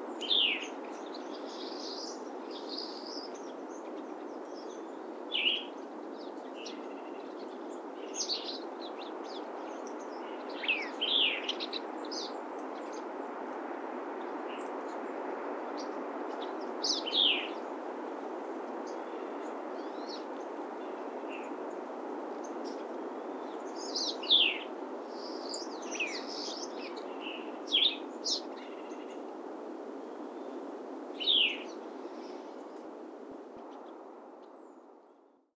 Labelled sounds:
Plumbeous Vireo (Vireo plumbeus)
- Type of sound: song